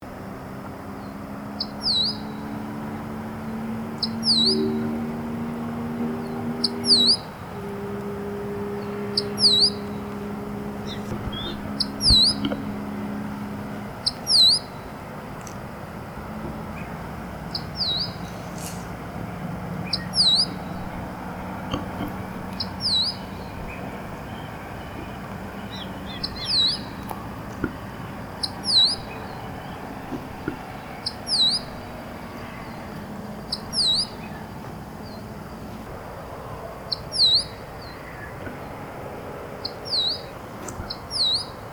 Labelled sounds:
Spot-tailed Nightjar (Hydropsalis maculicaudus)
- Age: adult
- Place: Setor Samambaia, mata seca, perto da UFG-Agronomia, Goiânia-Goiás, Brazil
- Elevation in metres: 750
- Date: 2021-08-26 18:33